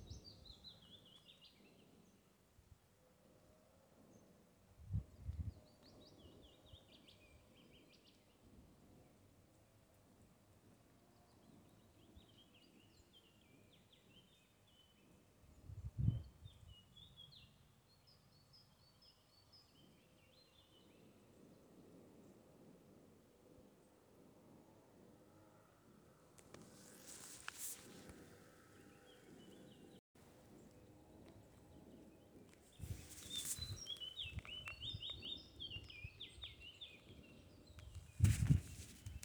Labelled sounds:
Willow Warbler (Phylloscopus trochilus)
- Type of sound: song